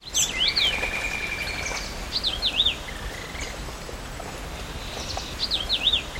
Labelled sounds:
Buff-cheeked Greenlet (Pachysylvia muscicapina)
- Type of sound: song
- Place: Rio Grande forest reserve, Bolívar, Venezuela
- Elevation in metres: 160
- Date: 2015-02-05 00:00